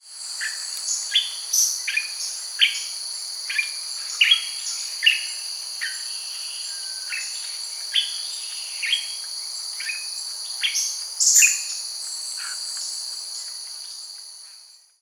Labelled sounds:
Cream-vented Bulbul (Pycnonotus simplex)
- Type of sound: call
- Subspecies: simplex
- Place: Upper Peirce Forest, Singapore
- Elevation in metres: 60
- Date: 2021-04-05 09:00